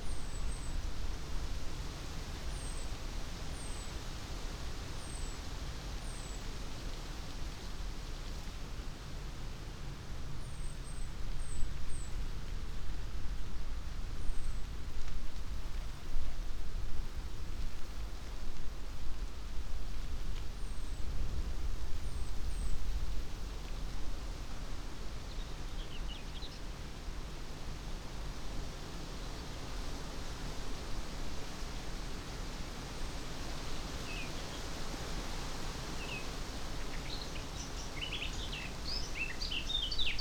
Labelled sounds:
Eurasian Blackcap (Sylvia atricapilla)